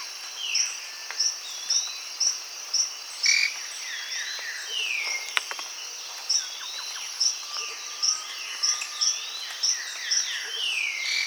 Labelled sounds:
Acre Tody-Tyrant (Hemitriccus cohnhafti)